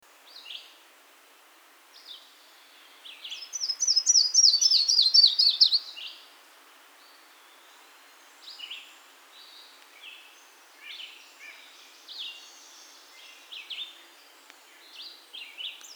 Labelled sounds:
Yellow-throated Warbler (Setophaga dominica)
- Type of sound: song
- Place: Lowell Park, Dixon, Lee County, Illinois, United States
- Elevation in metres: 240
- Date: 2018-06-16 10:26